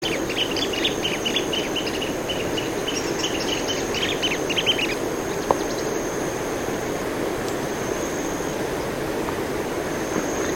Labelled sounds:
Yellow Tyrannulet (Capsiempis flaveola)
- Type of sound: call
- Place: Virgen del Socorro, Alajuela, Costa Rica
- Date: 2012-07-08 12:50